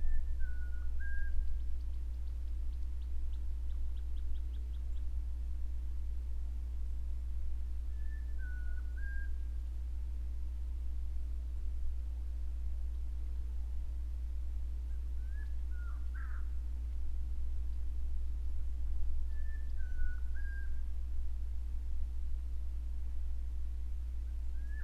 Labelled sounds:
Chestnut-crowned Antpitta (Grallaria ruficapilla)